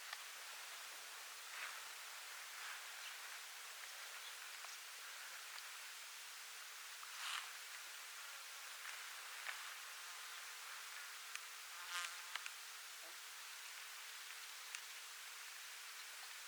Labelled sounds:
Grey Thrasher (Toxostoma cinereum)
- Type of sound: song